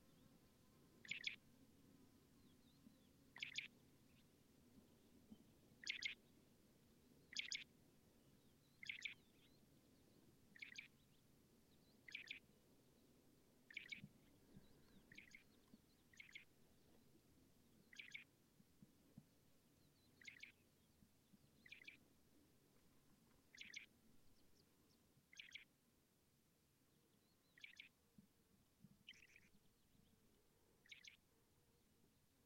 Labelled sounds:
Great Grey Shrike (Lanius excubitor)
- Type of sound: call
- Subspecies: pallidirostris
- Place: Jondor District, Bukhara Province, Uzbekistan
- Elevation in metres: 180
- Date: 2006-04-29 10:00